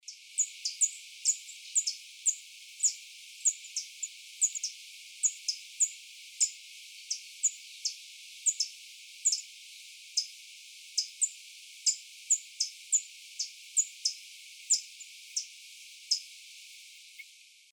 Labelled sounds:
Western Emerald (Chlorostilbon melanorhynchus)
- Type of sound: call
- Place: Pichincha: La Buena Esperanza, Tumbaco, Ecuador
- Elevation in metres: 2300
- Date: 1999-05-31